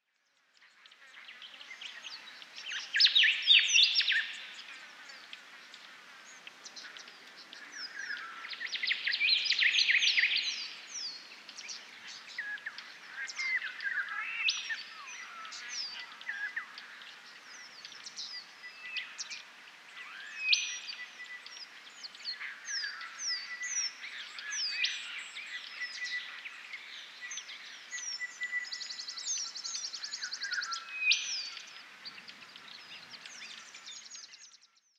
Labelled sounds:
Rufous Whistler (Pachycephala rufiventris)
- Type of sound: song
- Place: Bowra Station, near Cunnamulla, Queensland, Australia
- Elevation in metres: 200
- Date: 2015-10-15 09:30